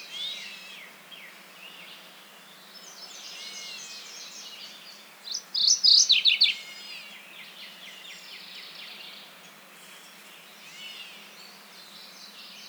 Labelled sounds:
Mourning Warbler (Geothlypis philadelphia)